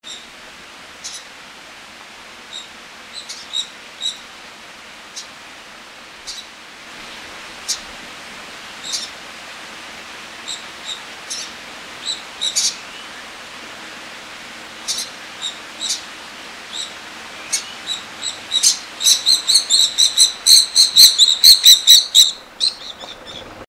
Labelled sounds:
Sulphur-winged Parakeet (Pyrrhura hoffmanni)
- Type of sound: call
- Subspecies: hoffmanni
- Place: Sevegre Lodge, San Gerardo de Dota, Costa Rica
- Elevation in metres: 1200
- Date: 2012-07-01
- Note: two birds in tree before taking flight right past me